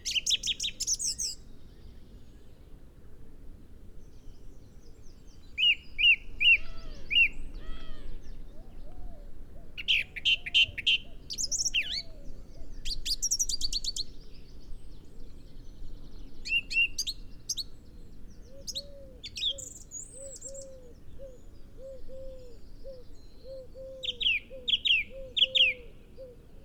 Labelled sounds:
Song Thrush (Turdus philomelos)
- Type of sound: song